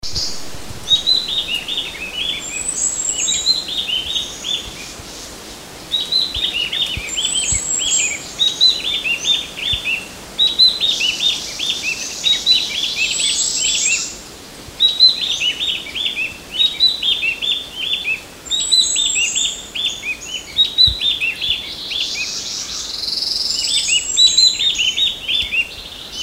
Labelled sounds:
Mountain Wren-Babbler (Gypsophila crassa)
- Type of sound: song
- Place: Mount Kinabalu, Bukit Ular trail, Sabah, Borneo, Malaysia
- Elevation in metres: 1700
- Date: 2009-08-14
- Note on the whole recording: Several birds singing to each other in a party next to the trail